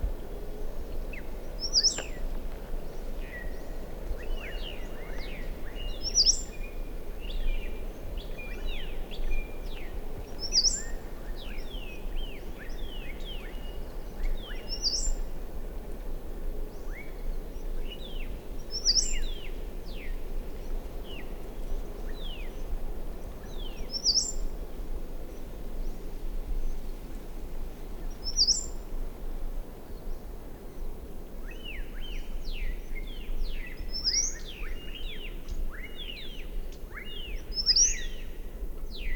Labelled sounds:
Cabanis's Wren (Cantorchilus modestus)
- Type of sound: song
- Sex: male
- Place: Cayo, Mountain Pine Ridge Forest Reserve, Cooma Cairn Road, Belize
- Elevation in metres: 510
- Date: 2016-05-13 17:30
- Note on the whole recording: Sparse pine forest with dense understory. I phrase only. Same individual as XC319125, XC319126, XC319128. Field Number: BZ2016 JRS 103